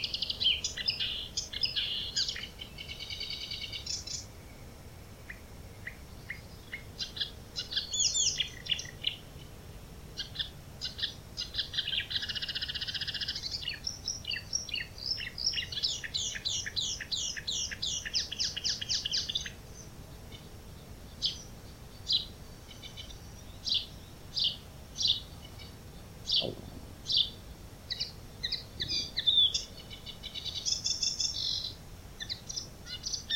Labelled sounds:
Marsh Warbler (Acrocephalus palustris)
- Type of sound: song